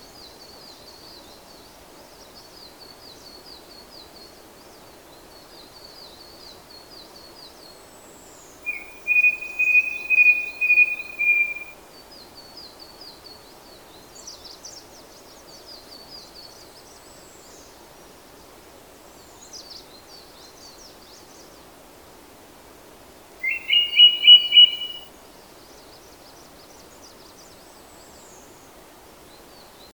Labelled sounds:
Song Thrush (Turdus philomelos)
- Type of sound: song